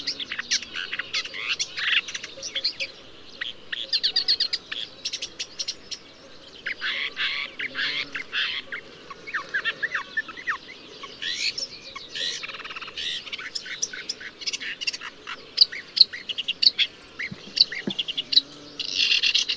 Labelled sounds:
Woodchat Shrike (Lanius senator)
- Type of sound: song